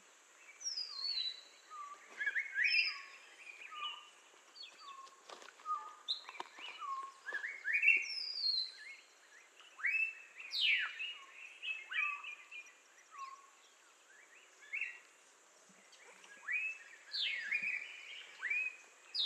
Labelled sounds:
Resplendent Quetzal (Pharomachrus mocinno)